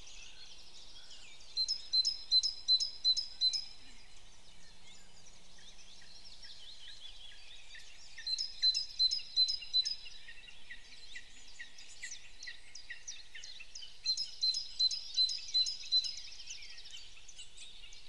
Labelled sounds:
Eurasian Blue Tit (Cyanistes caeruleus)
- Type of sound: song